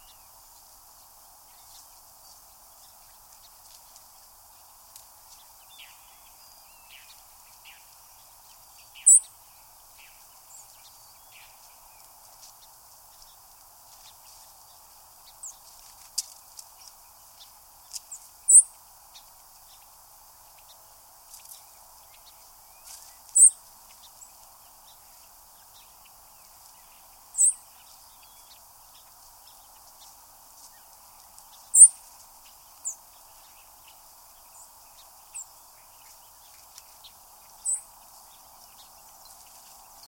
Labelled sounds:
Red Fox Sparrow (Passerella iliaca)
- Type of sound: flight call